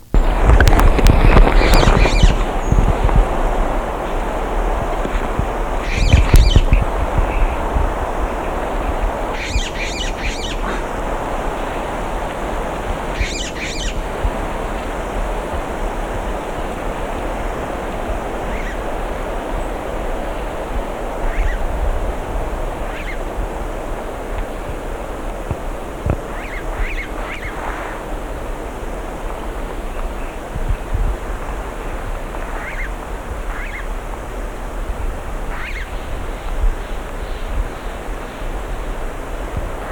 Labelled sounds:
Dwarf Jay (Cyanolyca nanus)
- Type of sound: call
- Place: La Cumbre, Oaxaca, Mexico
- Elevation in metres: 2800
- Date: 1995-03-03